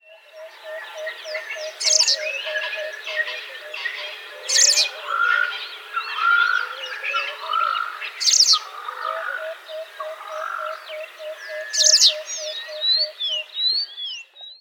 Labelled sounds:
Acacia Pied Barbet (Tricholaema leucomelas)
- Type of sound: call
- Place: City of Matlosana, Southern DC, North West, South Africa
- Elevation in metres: 1400
- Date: 2020-11-07 06:00